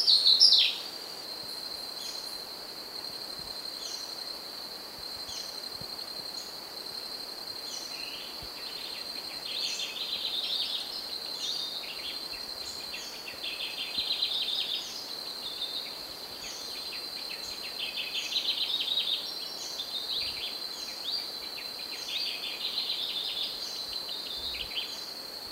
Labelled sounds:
Two-banded Warbler (Myiothlypis bivittata)
- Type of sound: song